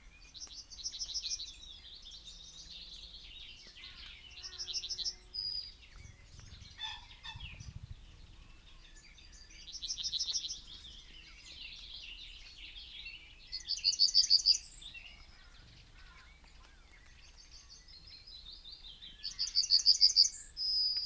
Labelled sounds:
Yellowhammer (Emberiza citrinella)
- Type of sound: song